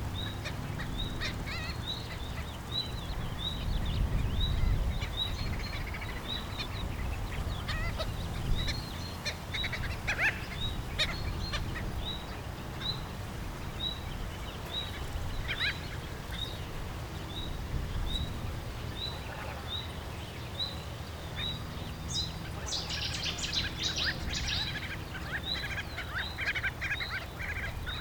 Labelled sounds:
Gull-billed Tern (Gelochelidon nilotica)
- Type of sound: call